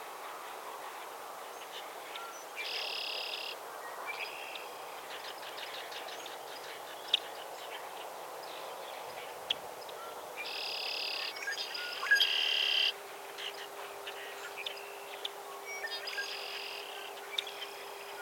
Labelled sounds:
Red-winged Blackbird (Agelaius phoeniceus)
- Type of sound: song